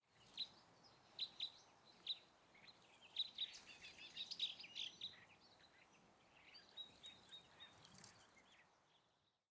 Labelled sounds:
Red Crossbill (Loxia curvirostra)
- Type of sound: call, flight call
- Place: Kõrgessaare Parish, Hiiumaa, Estonia
- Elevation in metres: 20
- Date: 2019-05-10 10:30